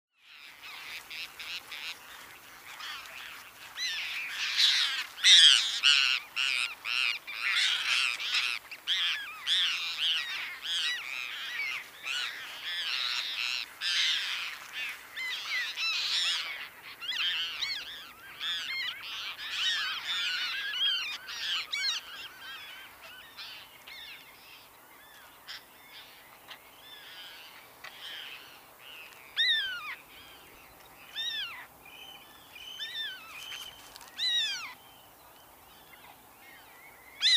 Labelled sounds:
Bonaparte's Gull (Chroicocephalus philadelphia)
- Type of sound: flight call
- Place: Salton Sea SRA, HQ and Campground, Riverside County, California, United States
- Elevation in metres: -70
- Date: 2020-01-14 11:48
- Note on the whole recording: dozens flying by